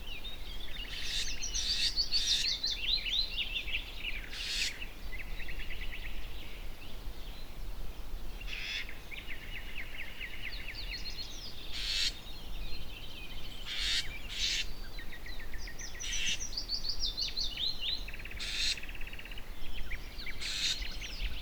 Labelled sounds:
Common Whitethroat (Curruca communis)
- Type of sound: alarm call
- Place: Brandenburg (near Gartz (Oder)), Gryfino County, Brandenburg, Germany
- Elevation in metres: 10
- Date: 2017-05-06 14:00
- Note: could be the same bird as XC368620